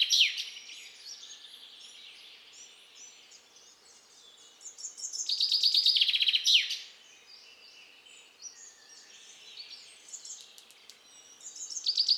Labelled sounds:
Common Chaffinch (Fringilla coelebs)
- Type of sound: song